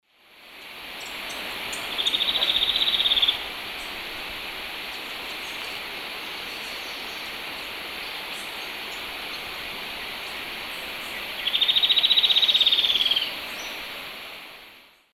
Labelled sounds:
Yellow-breasted Antwren (Herpsilochmus axillaris)
- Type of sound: song
- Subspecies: aequatorialis
- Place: Napo: 3 km NW Guagua Sumaco, Ecuador
- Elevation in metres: 1260